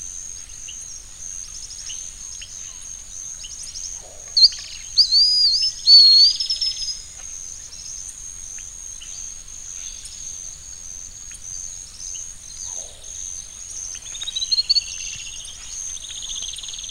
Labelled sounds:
White-naped Xenopsaris (Xenopsaris albinucha)
- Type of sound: ID certainty 100%. (Archiv. tape 177 side A track 36 seq. A)